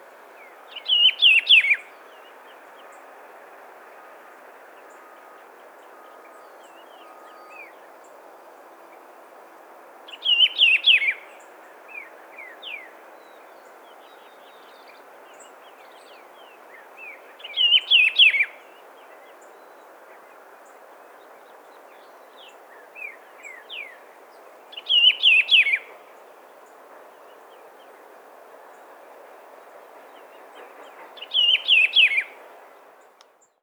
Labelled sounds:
Rufous-browed Peppershrike (Cyclarhis gujanensis)
- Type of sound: song
- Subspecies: contrerasi
- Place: Gotas De Agua - Bosque Seco, Peru
- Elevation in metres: 700
- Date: 2023-12-14 17:00